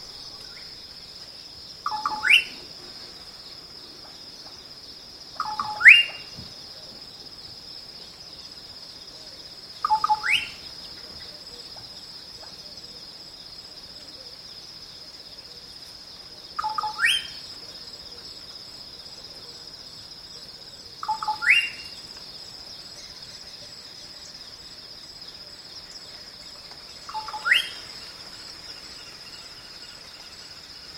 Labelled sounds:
Slate-colored Boubou (Laniarius funebris)
- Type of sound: duet, song
- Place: Buffalo Springs and Samburu Reserves, Isiolo, Kenya
- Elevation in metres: 850
- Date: 2015-04-04 07:11
- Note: Same pair as in previous recording